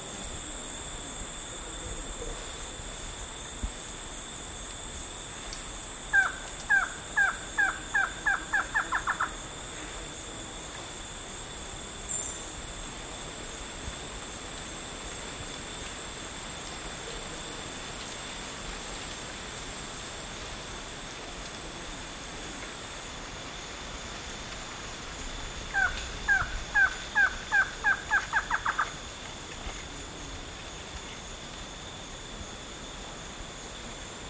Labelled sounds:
Northern Slaty Antshrike (Thamnophilus punctatus)
- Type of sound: song